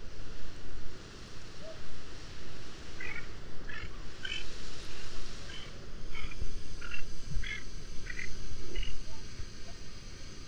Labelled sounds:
Tufted Duck (Aythya fuligula)
- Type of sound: flight call
- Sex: male
- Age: adult
- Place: Milltown, Cavan, County Cavan, Ireland
- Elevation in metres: 60
- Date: 2022-11-12 12:30
- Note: Bird flushed ahead of me while recording in general